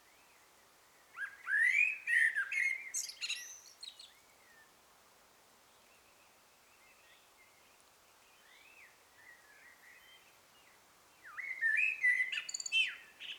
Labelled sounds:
Common Blackbird (Turdus merula)
- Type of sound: song